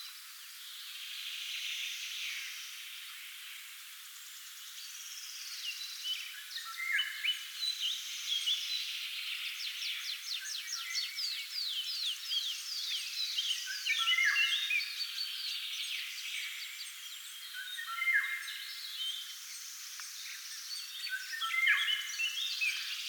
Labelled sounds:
Eurasian Golden Oriole (Oriolus oriolus)
- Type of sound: song